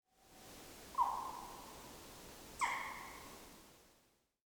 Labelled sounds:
Boreal Owl (Aegolius funereus)
- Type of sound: call
- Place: Escouloubre, Aude, Occitanie, France
- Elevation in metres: 1700
- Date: 2024-02-18 00:55